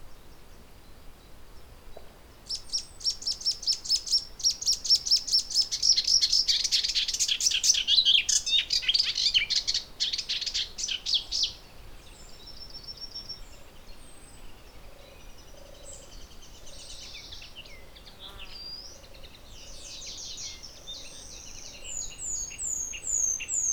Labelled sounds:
Melodious Warbler (Hippolais polyglotta)
- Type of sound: song